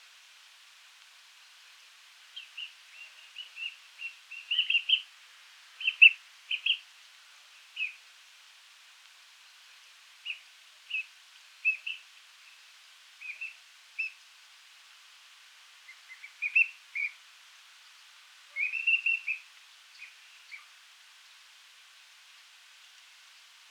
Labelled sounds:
Eurasian Oystercatcher (Haematopus ostralegus)
- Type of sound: flight call
- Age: juvenile
- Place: Arnhem, Arnhem, Gelderland, Netherlands
- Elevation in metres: 10
- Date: 2019-07-01 04:52